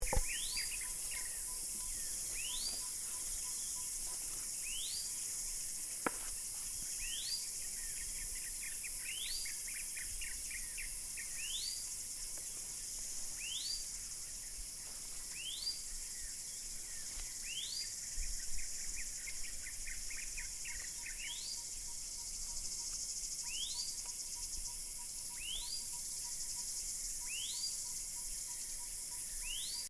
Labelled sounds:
White-tailed Warbler (Poliolais lopezi)
- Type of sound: song
- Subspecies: lopezi
- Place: Gran Caldera de Luba (Acampamento Norte y Senderos), Equatorial Guinea
- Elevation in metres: 1100
- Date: 2016-01-25 13:30
- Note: Bird identified later; originally a mystery recording from montane forest within the caldera. eBird checklist